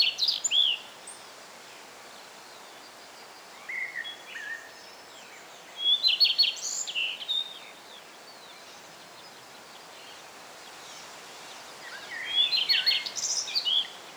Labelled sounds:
Common Redstart (Phoenicurus phoenicurus)
- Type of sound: song